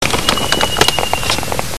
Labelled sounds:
Slaty-crowned Antpitta (Grallaricula nana)
- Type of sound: song
- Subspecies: hallsi
- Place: Lepipuerto, Serrania de los Yariguies, Colombia
- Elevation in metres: 2900